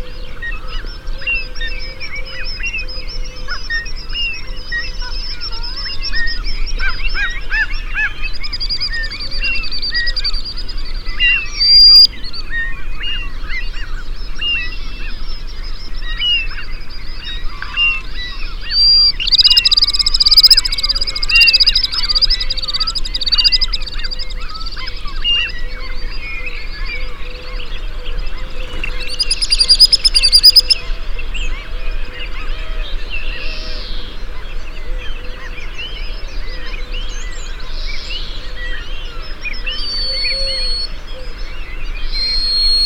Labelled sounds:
Common Sandpiper (Actitis hypoleucos)